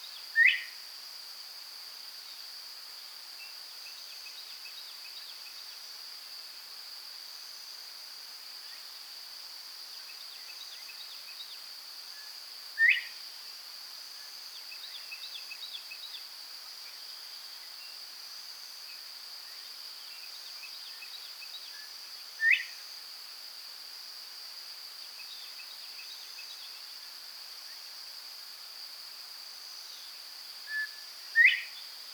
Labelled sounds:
Northern Bobwhite (Colinus virginianus)
- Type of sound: song